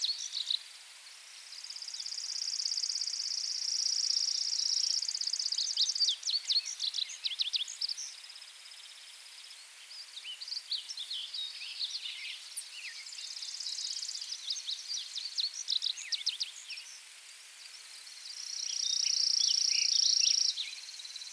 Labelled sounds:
Chipping Sparrow (Spizella passerina)